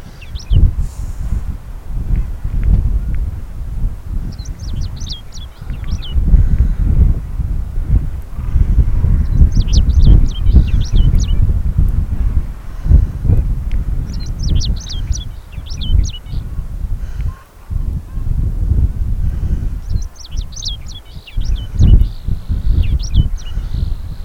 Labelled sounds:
Correndera Pipit (Anthus correndera)
- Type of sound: song